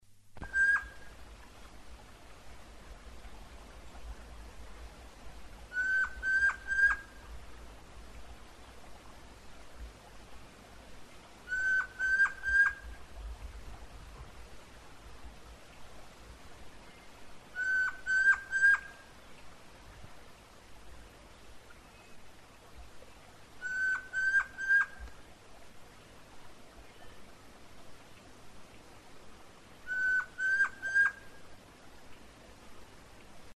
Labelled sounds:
Rufous-faced Antpitta (Grallaria erythrotis)
- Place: Serro de Siberia, Bolivia
- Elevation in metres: 2450
- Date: 2005-10-01 10:30